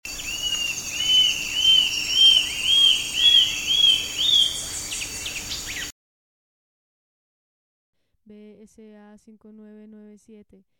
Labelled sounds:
Grey Antwren (Myrmotherula menetriesii)
- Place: PNN Chiribiquete, cunaré- Amú, Colombia
- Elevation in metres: 350
- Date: 2001-01-02